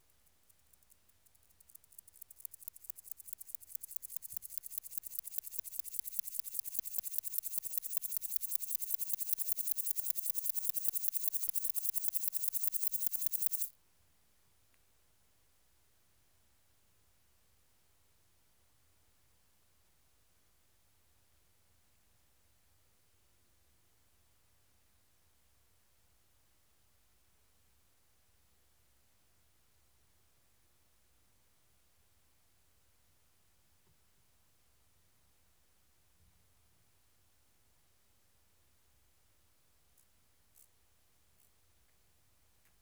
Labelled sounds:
Chorthippus apricarius
- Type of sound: courtship song
- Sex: male
- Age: adult
- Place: Santpoort, Netherlands
- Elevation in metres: 5
- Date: 1993-09-09
- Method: studio recording
- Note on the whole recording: m+v,balts, op grond, 25,3°C, setting:3